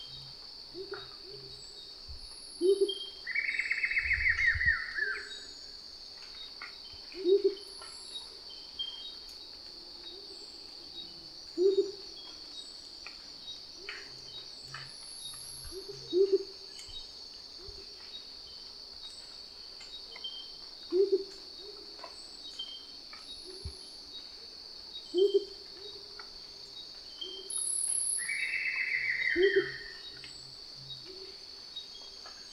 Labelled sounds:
Amazonian Barred Woodcreeper (Dendrocolaptes certhia)
- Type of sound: song
- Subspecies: certhia
- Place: Caracaraí, Roraima, Brazil
- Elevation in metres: 100
- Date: 2016-01-19 06:30